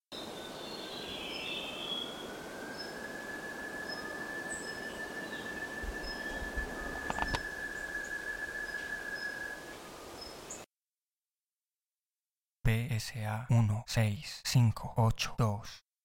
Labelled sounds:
Barred Antthrush (Chamaeza mollissima)
- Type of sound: song
- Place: Huila, San Agustín, Reserva Los Yalcones, El Palmar. Interfluvio Quebrada El Palmar - Rio Balseros, Colombia
- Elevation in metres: 2500
- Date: 2005-08-14